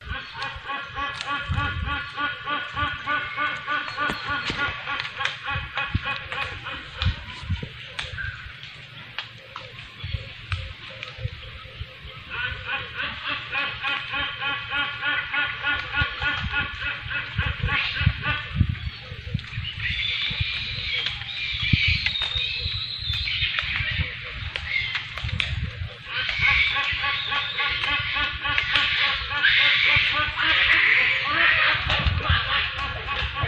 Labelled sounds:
Silvery-cheeked Hornbill (Bycanistes brevis)
- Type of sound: call
- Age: adult
- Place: Mandegee farm, oloitoktok, Kenya
- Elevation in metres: 1500
- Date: 2020-12-24 09:48
- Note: on top of a tree at the bank of the tsavo river, sound amplified